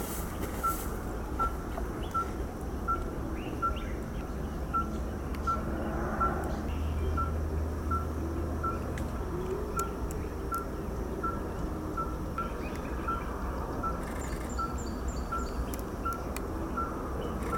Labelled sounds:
Yellow-fronted Tinkerbird (Pogoniulus chrysoconus)
- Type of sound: song
- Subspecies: chrysoconus
- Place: Shai Hills, Ghana
- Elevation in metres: 30
- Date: 2021-11-14 07:30